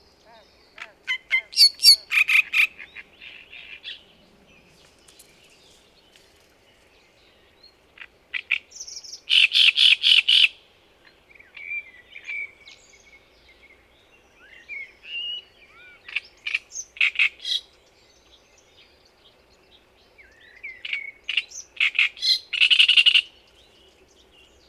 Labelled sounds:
Great Reed Warbler (Acrocephalus arundinaceus)
- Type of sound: song
- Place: Hersfeld-Rotenburg (near Wildeck), Kassel, Hessen, Germany
- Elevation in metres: 220
- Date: 2022-06-01 21:30